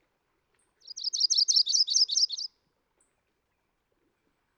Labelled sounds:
Audubon's Warbler (Setophaga auduboni)
- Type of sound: song
- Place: John Prince Research Forest, Canada
- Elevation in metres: 750
- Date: 2022-05-13 07:00